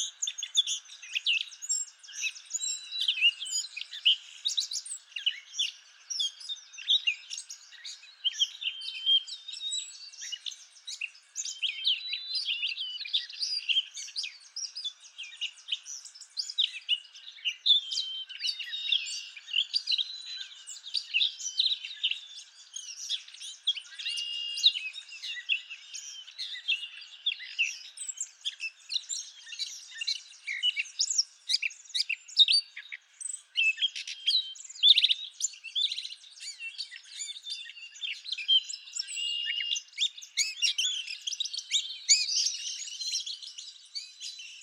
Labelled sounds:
Grey Catbird (Dumetella carolinensis)